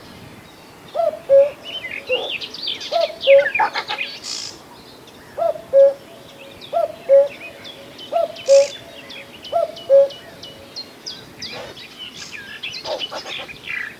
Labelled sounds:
Common Cuckoo (Cuculus canorus)
- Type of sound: song
- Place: Kuressaare, Saaremaa Parish, Saare maakond, Estonia
- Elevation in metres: 10
- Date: 2020-06-24 03:50
- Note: Making strange noises when flying from one tree to another